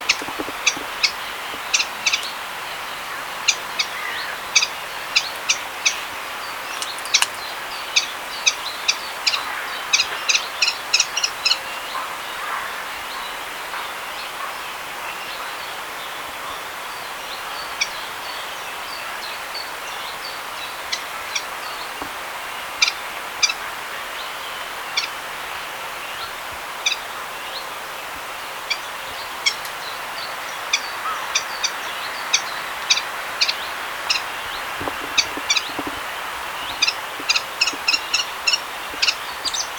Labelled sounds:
Eastern Subalpine Warbler (Curruca cantillans)
- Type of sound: call, song
- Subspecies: albistriata
- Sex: male
- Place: De Uithof, Den Haag, Zuid-Holland, Netherlands
- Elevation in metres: 0
- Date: 2004-05-28